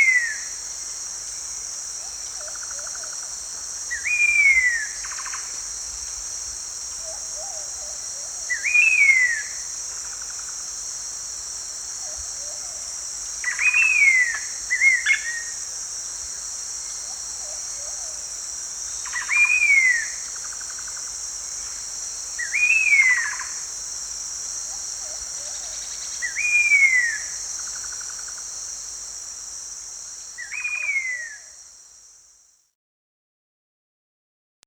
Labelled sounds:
Cinnamon Attila (Attila cinnamomeus)
- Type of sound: song